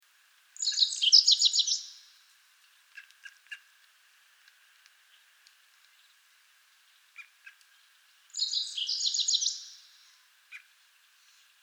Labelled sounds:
Rufous-crowned Sparrow (Aimophila ruficeps)
- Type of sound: song
- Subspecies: simulans
- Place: P.N. Cascada de Basaseachic, Chihuahua, Mexico
- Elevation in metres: 2100
- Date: 2021-08-15 07:42